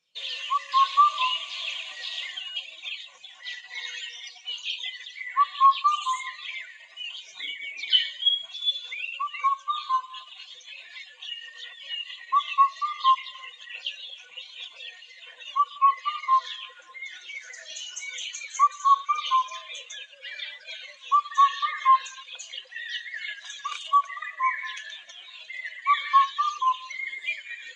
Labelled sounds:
Indian Cuckoo (Cuculus micropterus)
- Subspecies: micropterus
- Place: Payyavoor, Kannur, Kerala, India
- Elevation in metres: 50
- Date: 2022-04-11 09:00